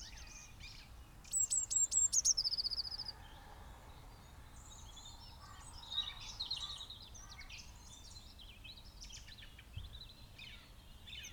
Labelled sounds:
European Robin (Erithacus rubecula)
- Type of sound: song